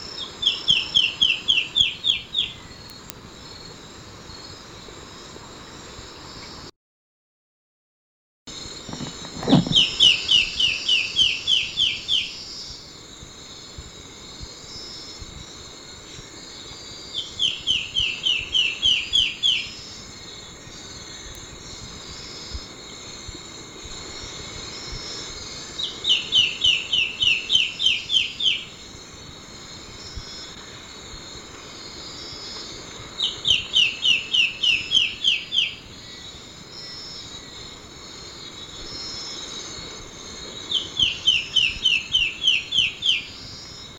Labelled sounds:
Stub-tailed Antbird (Sipia berlepschi)
- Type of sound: song